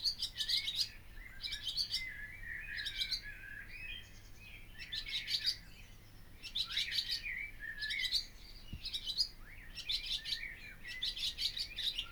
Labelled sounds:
Barn Swallow (Hirundo rustica)
- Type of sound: song